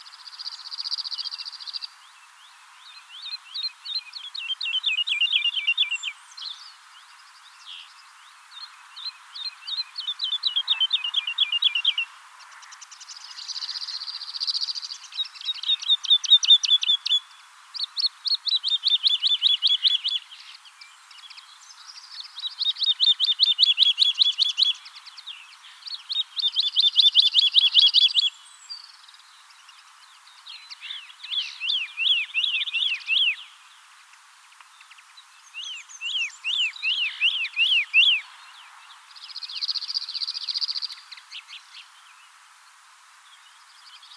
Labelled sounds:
Woodlark (Lullula arborea)
- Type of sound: song